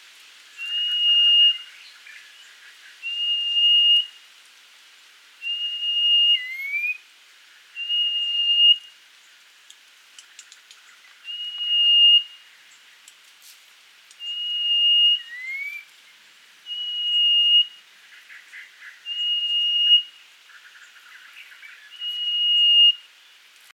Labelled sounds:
Winifred's Warbler (Scepomycter winifredae)
- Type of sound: call